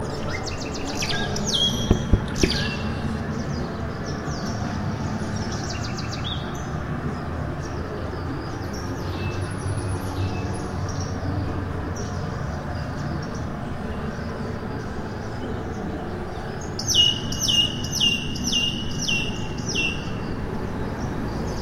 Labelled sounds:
Scrub Blackbird (Dives warczewiczi)
- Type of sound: call
- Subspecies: warczewiczi
- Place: Sozoranga, Loja, Ecuador
- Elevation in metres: 1500
- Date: 2020-02-07 06:59